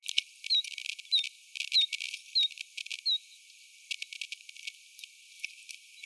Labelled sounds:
Killdeer (Charadrius vociferus)
- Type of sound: call
- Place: Marana, Pima County, Arizona, United States
- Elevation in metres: 650
- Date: 2015-09-18 16:30
- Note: High pass filter used to eliminate wind noise. The bird was in a flock of approximately 35 Least Sandpipers, feeding in shallow water near the shore, and occasionally flying around as a flock, to settle in a different location. The lake water is low, and the shallow area is extensive